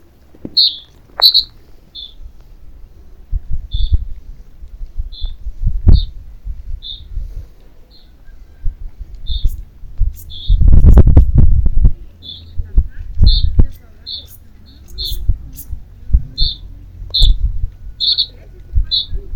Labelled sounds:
Canyon Wren (Catherpes mexicanus)
- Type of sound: call
- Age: adult
- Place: Santa María Coatlán, San Pablo Coatlán, Oaxaca, Mexico
- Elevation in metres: 1700
- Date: 2024-01-06 18:45